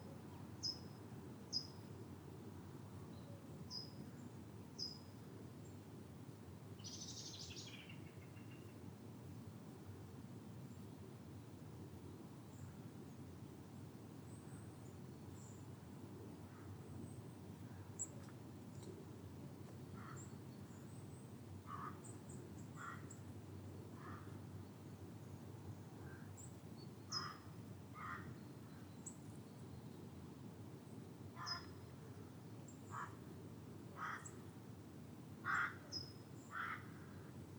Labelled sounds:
Eurasian Blue Tit (Cyanistes caeruleus)
- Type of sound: call